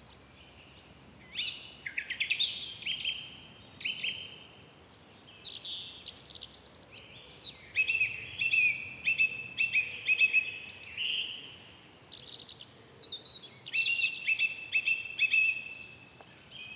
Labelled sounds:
Song Thrush (Turdus philomelos)
- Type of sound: song